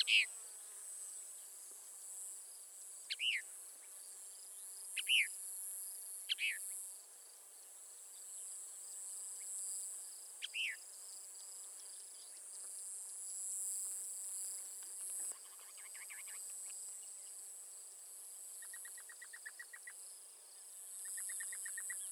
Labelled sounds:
Northern Mockingbird (Mimus polyglottos)
- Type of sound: song